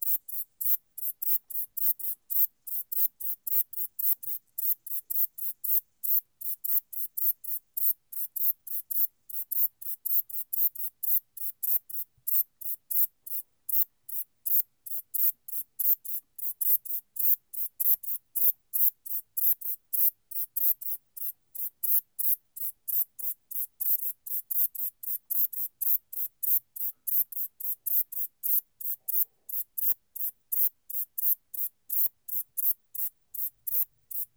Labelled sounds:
Ephippiger diurnus
- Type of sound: calling song